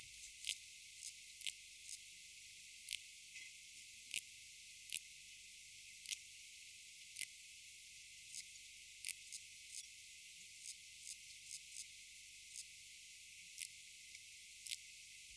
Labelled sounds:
Mediterranean Katydid (Phaneroptera nana)
- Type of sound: calling song
- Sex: male
- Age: adult
- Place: Barcelona, Riera Martes westl. Vic, Spain
- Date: 1979-09-11
- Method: studio recording
- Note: Filename: pnna7902.wav; tape no.: U14r